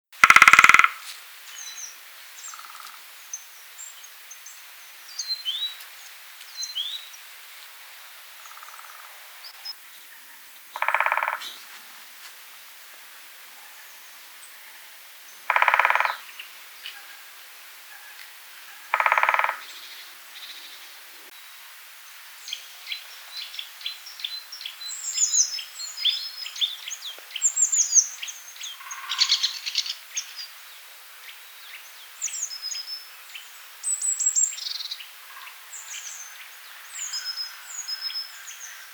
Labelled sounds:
Great Spotted Woodpecker (Dendrocopos major)
- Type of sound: drumming
- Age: adult
- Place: Pitzling, Lechstau, near Landsberg am Lech, Oberbayern, Bayern, Germany
- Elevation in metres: 600
- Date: 2022-01-18 11:24
- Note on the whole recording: at least 3 Woodpecker, excited. This mild full moon day birds are very lively. Intervals shorted